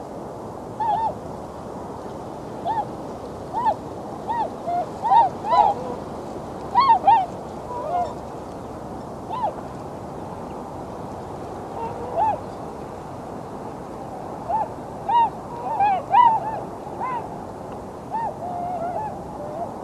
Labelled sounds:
Tundra Swan (Cygnus columbianus)
- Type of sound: flight call
- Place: Sablons, Isère, Auvergne-Rhône-Alpes, France
- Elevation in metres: 130
- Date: 2023-03-05 10:40
- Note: migration